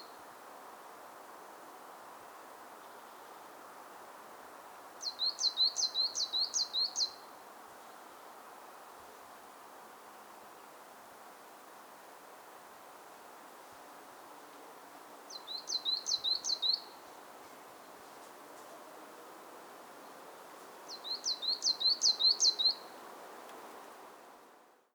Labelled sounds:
Coal Tit (Periparus ater)
- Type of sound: song